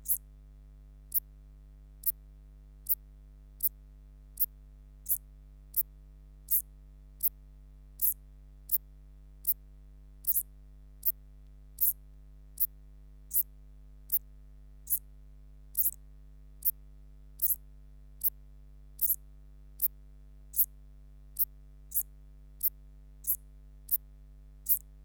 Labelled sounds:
Uvarov's Marbled Bush-cricket (Eupholidoptera uvarovi)
- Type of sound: calling song